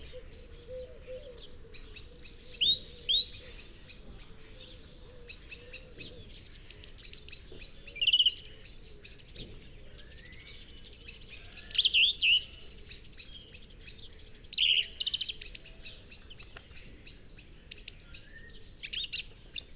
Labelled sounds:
Song Thrush (Turdus philomelos)
- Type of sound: song
- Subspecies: clarkei
- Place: Ryedale District (near Helperthorpe), North Yorkshire, England, United Kingdom
- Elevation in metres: 80
- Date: 2021-02-21 07:23